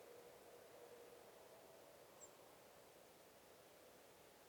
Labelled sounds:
European Robin (Erithacus rubecula)
- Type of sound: nocturnal flight call
- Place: Panazol, Haute-Vienne, Nouvelle-Aquitaine, France
- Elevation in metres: 300
- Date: 2020-04-07 02:13
- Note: Merci pour vos avis